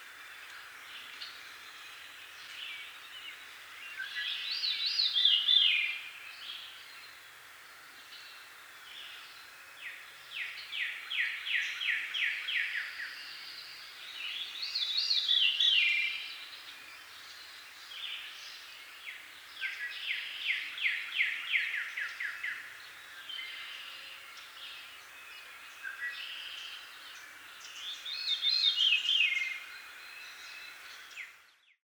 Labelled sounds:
Veery (Catharus fuscescens)
- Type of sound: song